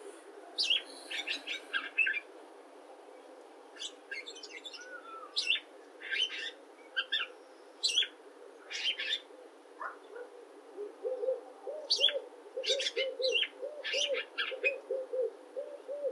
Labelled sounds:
Amethyst Sunbird (Chalcomitra amethystina)
- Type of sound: dogs barking